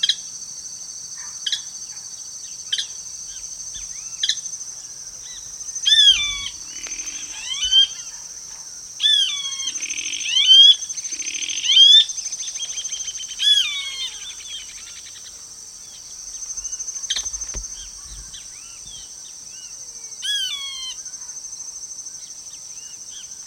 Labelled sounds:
Blackish Rail (Pardirallus nigricans)
- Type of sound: song